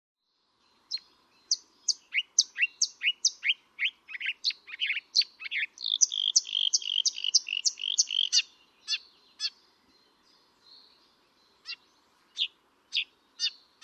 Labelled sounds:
Marsh Warbler (Acrocephalus palustris)
- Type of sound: song
- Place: Moerbeke, Oost-Vlaanderen, Belgium
- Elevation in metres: 10
- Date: 2021-06-09 07:30